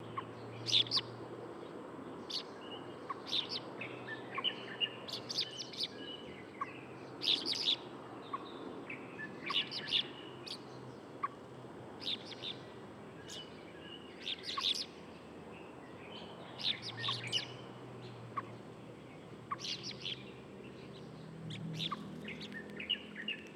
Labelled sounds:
Black Bulbul (Hypsipetes leucocephalus)
- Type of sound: song
- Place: Taiwan, Chiayi City, Taiwan Province
- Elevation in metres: 140
- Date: 2019-10-24 14:18
- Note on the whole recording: Typical song Sound Device Mixpre 3+ Telinga PRO-8 with Stereo MK2 microphone and 22" parabola